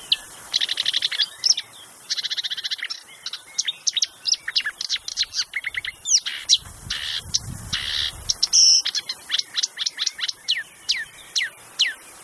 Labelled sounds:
Marsh Warbler (Acrocephalus palustris)
- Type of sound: song